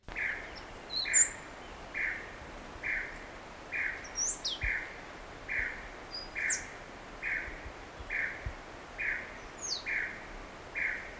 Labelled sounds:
Tawny-breasted Tinamou (Nothocercus julius)
- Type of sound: song
- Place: Reserva Hidrográfica, Forestal, y Parque Ecológico Río Blanco, Las Palomas, Manizales, Caldas, Colombia
- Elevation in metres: 2400
- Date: 2002-07-08